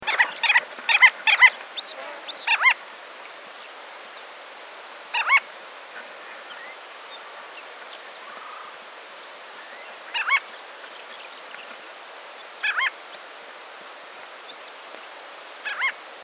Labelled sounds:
Gull-billed Tern (Gelochelidon nilotica)
- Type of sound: flight call
- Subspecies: nilotica
- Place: Bayankhongor, Mongolia
- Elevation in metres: 1300
- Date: 2017-05-29 05:13